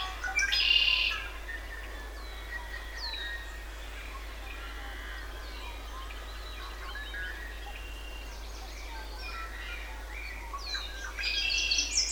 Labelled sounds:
Red-winged Blackbird (Agelaius phoeniceus)
- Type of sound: song